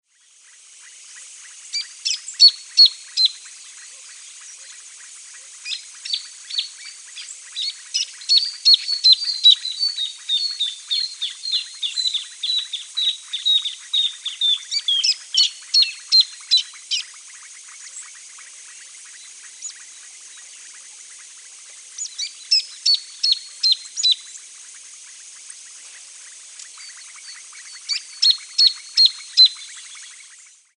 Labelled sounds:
Freckle-breasted Thornbird (Phacellodomus striaticollis)
- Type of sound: song
- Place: Pista de Regatas, Montevideo, Uruguay
- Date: 2004-01-15